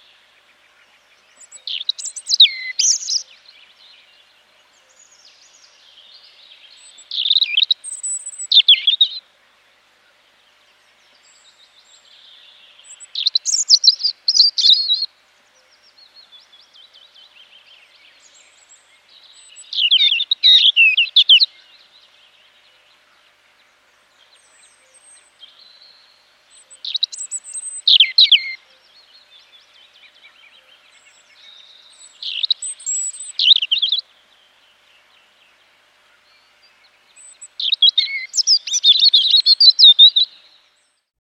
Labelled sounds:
European Robin (Erithacus rubecula)
- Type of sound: song